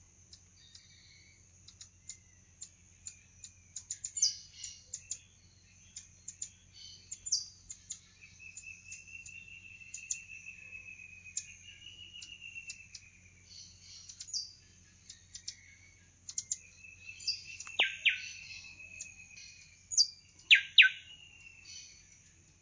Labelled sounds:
Buff-breasted Wren (Cantorchilus leucotis)
- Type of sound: song